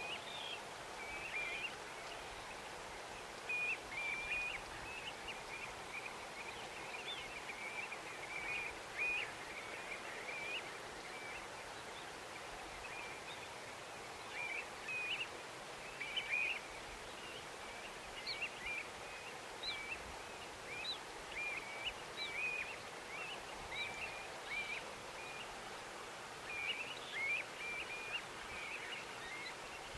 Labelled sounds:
Common Ringed Plover (Charadrius hiaticula)